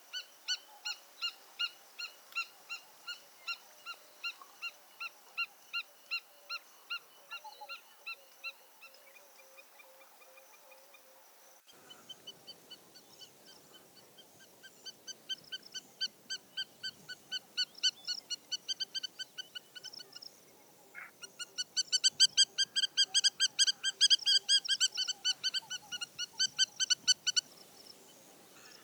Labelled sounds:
Spur-winged Lapwing (Vanellus spinosus)
- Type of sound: call